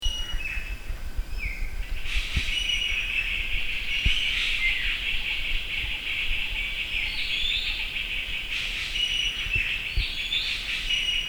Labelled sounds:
Crow-billed Drongo (Dicrurus annectens)
- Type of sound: call
- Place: Ba Vi National Park, Vietnam
- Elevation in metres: 700
- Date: 2010-07-15
- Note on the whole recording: 2 or 3 together, very excited (reason?)